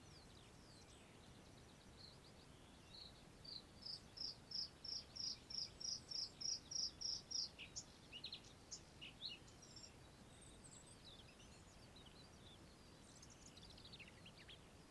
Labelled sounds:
Bluethroat (Luscinia svecica)
- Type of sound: song